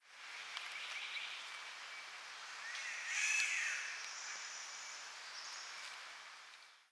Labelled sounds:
Spotted Catbird (Ailuroedus maculosus)
- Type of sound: song
- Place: Upper Barron, Tablelands Regional, Queensland, Australia
- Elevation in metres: 950
- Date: 2017-07-30 07:15
- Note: Used high pass filter.T he sharp notes at the start are White-throated Treecreeper (Cormobates leucophaea minor) and Brown Gerygone (Brown Gerygone (Gerygone mouki mouki) sings after the catbird